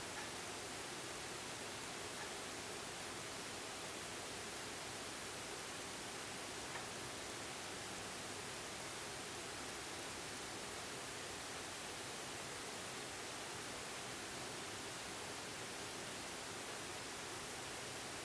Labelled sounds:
Eurasian Coot (Fulica atra)
- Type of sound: nocturnal flight call
- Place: Carignan-de-Bordeaux, Gironde, Nouvelle-Aquitaine, France
- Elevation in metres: 70
- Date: 2020-11-24 00:46